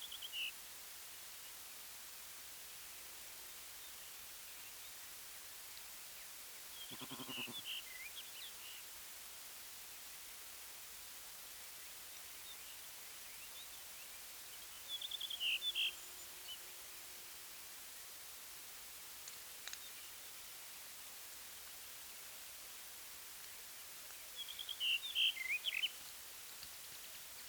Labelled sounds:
Common Rock Thrush (Monticola saxatilis)
- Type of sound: song